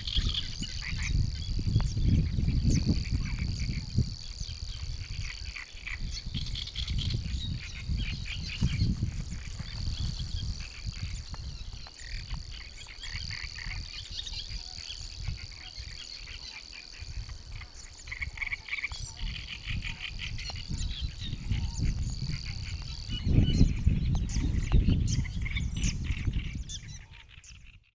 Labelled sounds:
Savi's Warbler (Locustella luscinioides)
- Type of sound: song